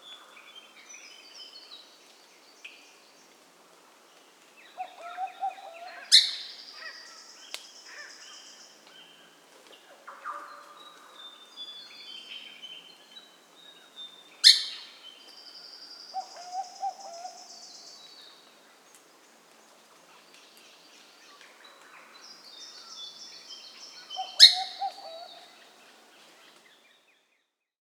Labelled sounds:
Rufous Shrikethrush (Colluricincla rufogaster)
- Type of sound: call